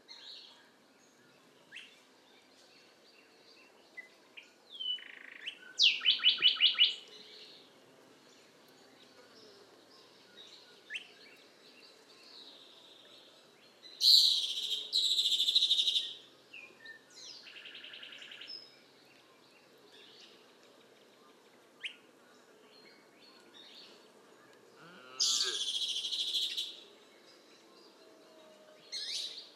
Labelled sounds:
Thick-billed Kingbird (Tyrannus crassirostris)
- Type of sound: call